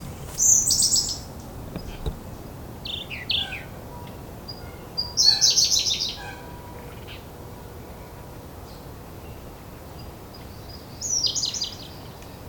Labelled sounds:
Siberian Blue Robin (Larvivora cyane)
- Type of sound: song
- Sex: male
- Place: 大宁水库及其东部永定河废弃河道, Beijing, China
- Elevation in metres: 45
- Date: 2022-05-22 06:47